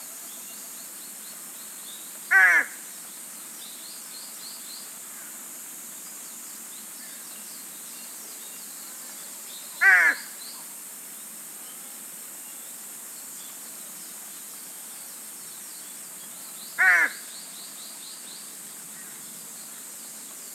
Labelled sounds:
Large-billed Crow (Corvus macrorhynchos)
- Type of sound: call